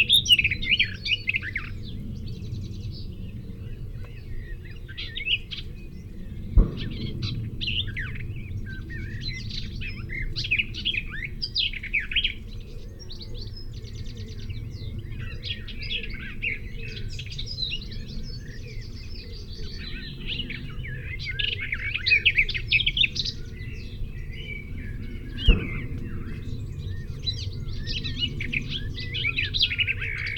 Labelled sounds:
Garden Warbler (Sylvia borin)
- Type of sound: song